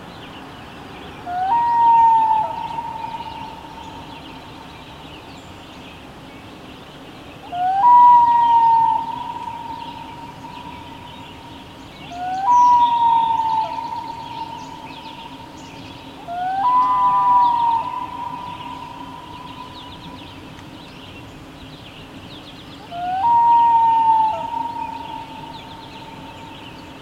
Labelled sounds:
Common Loon (Gavia immer)
- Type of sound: song